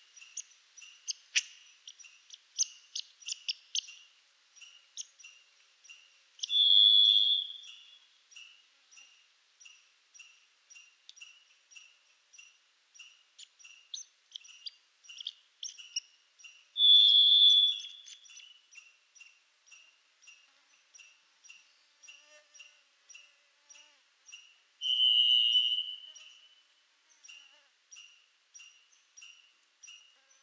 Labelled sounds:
Varied Thrush (Ixoreus naevius)
- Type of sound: song